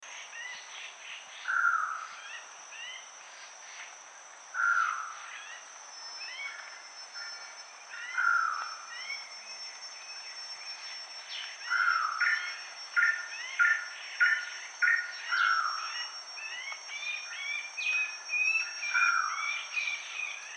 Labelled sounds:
Malayan Peacock-Pheasant (Polyplectron malacense)
- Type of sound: call
- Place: Taman Negara: Merapoh entrance road, Pahang, Malaysia
- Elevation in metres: 180
- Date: 2016-08-22 11:34